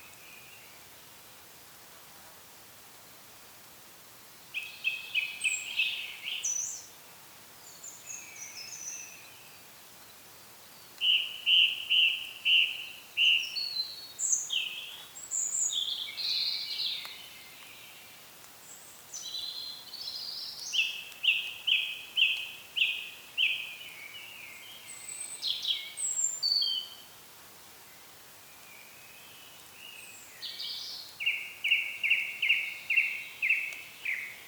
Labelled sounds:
Song Thrush (Turdus philomelos)
- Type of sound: song